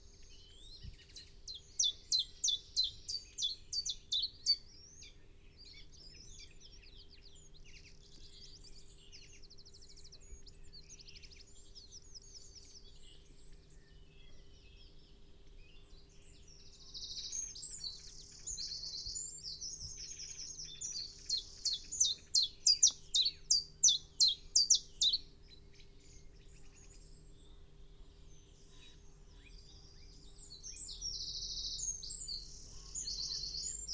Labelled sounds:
Common Chiffchaff (Phylloscopus collybita)
- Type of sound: song